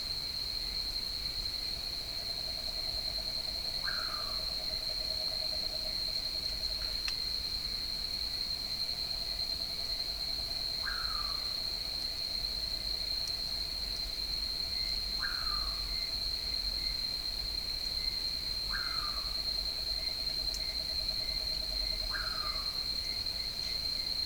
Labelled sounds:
Ocellated Poorwill (Nyctiphrynus ocellatus)
- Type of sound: song